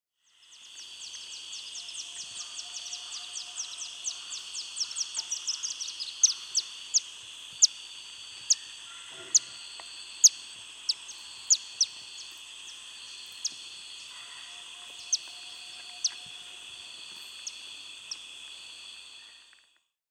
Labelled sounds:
Chapman's Swift (Chaetura chapmani)
- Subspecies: chapmani